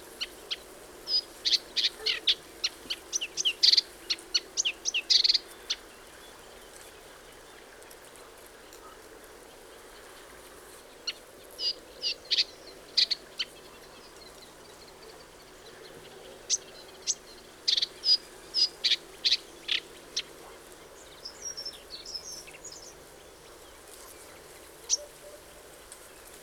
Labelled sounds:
Eurasian Reed Warbler (Acrocephalus scirpaceus)
- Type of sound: call, song
- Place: Veiga da Cruz, Brañas de Laíño, Dodro, A Coruña, Galicia, Spain
- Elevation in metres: 0
- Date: 2023-04-18 19:30